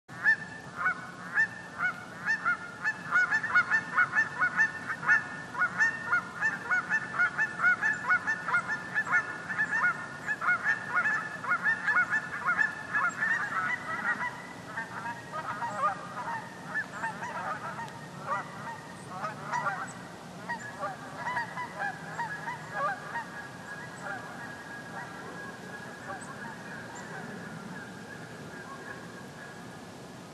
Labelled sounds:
Canada Goose (Branta canadensis)
- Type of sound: flight call
- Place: Oyster Bay (near Lattingtown), Nassau, New York, United States
- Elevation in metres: 10
- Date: 2014-12-27 16:00